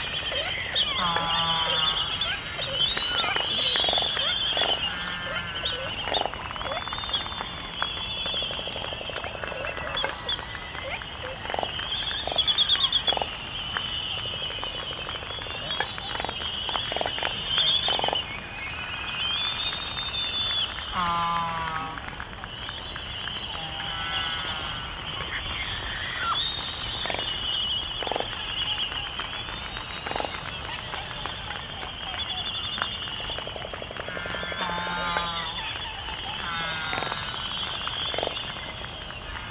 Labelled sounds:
Laysan Albatross (Phoebastria immutabilis)
- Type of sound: call